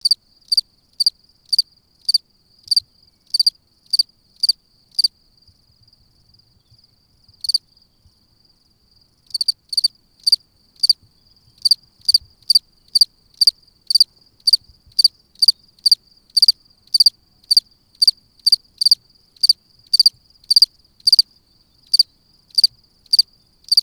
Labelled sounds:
Field Cricket (Gryllus campestris)
- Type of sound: calling song, courtship song
- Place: De Stulp, Netherlands
- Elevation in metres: 10
- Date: 1993-05-25